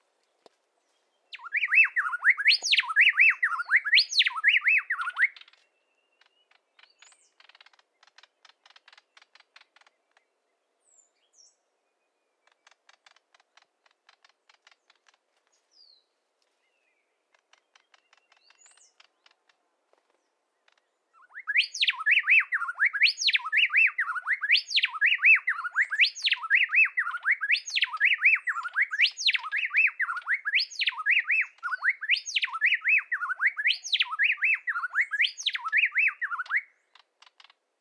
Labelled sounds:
Plain-tailed Wren (Pheugopedius euophrys)
- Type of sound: call, duet
- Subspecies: euophrys
- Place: Calacali (near Quito), Metropolitan District of Quito, Pichincha, Ecuador
- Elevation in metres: 3000
- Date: 2016-01-26 08:00